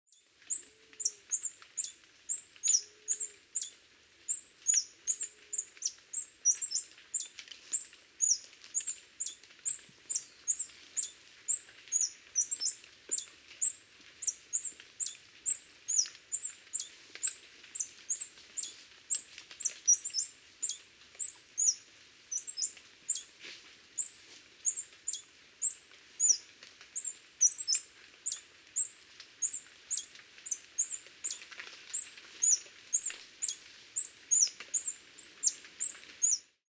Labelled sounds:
Stripe-throated Hermit (Phaethornis striigularis)
- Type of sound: song
- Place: Cerro Azul area, Panama
- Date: 2015-02-23 14:00